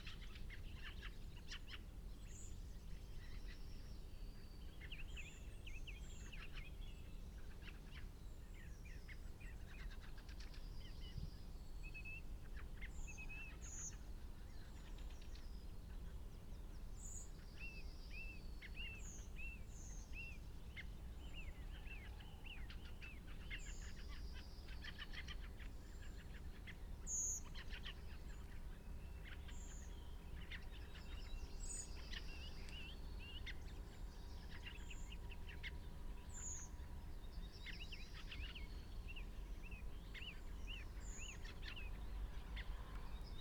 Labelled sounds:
Fieldfare (Turdus pilaris)